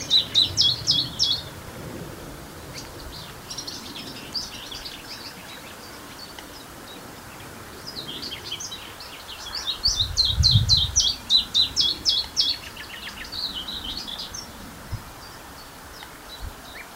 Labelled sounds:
Common Chiffchaff (Phylloscopus collybita)